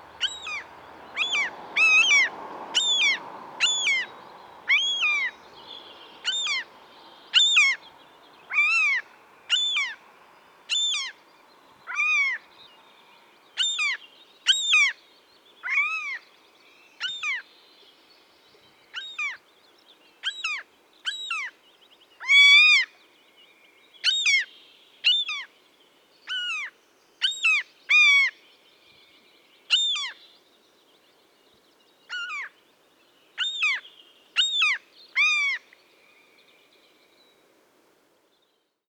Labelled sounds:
Common Gull (Larus canus)